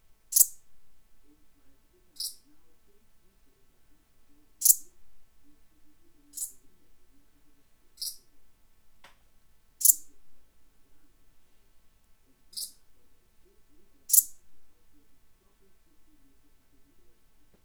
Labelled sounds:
Psorodonotus specularis